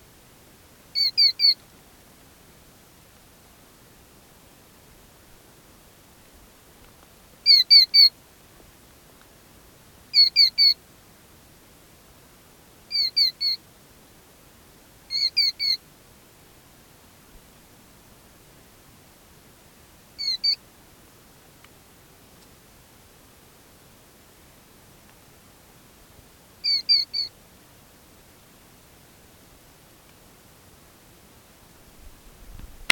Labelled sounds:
Paramillo Tapaculo (Scytalopus canus)
- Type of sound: call?